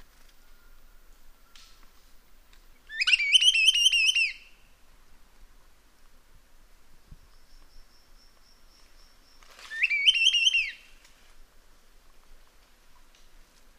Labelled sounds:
Bright-rumped Attila (Attila spadiceus)
- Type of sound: call